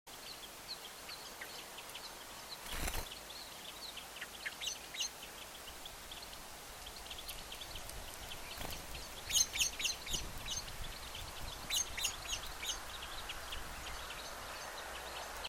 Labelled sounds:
Common Blackbird (Turdus merula)
- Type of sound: flight call
- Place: refugio de la serpiente, estepa, Sevilla, Andalucía, Spain
- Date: 2015-12-21